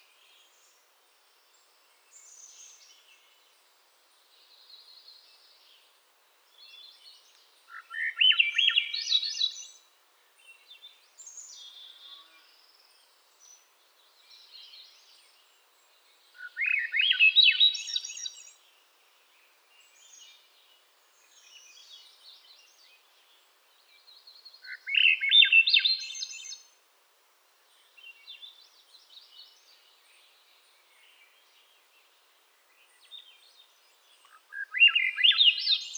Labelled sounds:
Swainson's Thrush (Catharus ustulatus)
- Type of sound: song